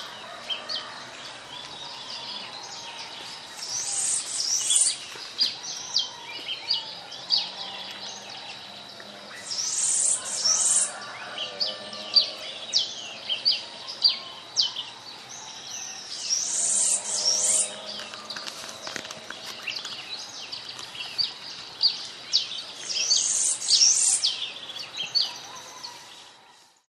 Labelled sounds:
Bananaquit (Coereba flaveola)